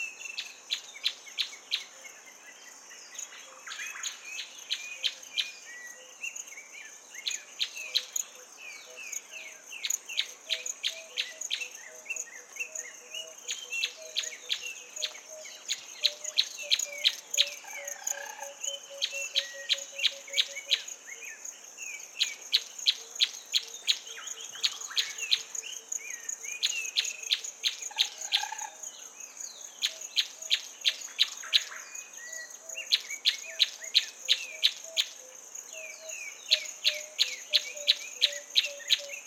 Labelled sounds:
Grey-backed Camaroptera (Camaroptera brevicaudata)
- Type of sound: call
- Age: adult
- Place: Cheringoma, Sofala, Mozambique
- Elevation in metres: 280
- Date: 2019-12-15 07:00
- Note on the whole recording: Bird calling from woodland adjacent to tall forest in the early morning in summer